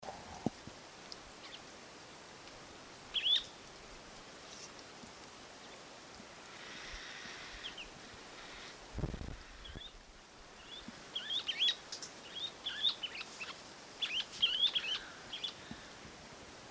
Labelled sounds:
Semipalmated Plover (Charadrius semipalmatus)
- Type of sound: flight call
- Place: Punta de Arena., Nicaragua
- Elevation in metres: 0
- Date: 2015-09-06 14:00